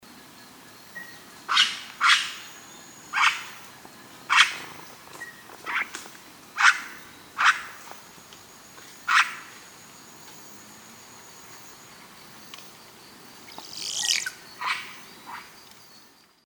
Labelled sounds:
Red-rumped Cacique (Cacicus haemorrhous)
- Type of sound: call, song
- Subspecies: affinis
- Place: Road to Remanso, Lençóis, Chapada Diamantina, BA, Brazil
- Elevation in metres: 400
- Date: 2001-11-22 06:06